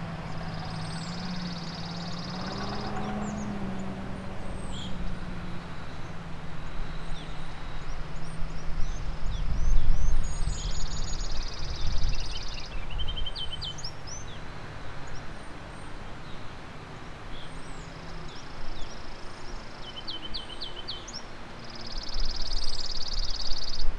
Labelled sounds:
Ruby-crowned Kinglet (Corthylio calendula)
- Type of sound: song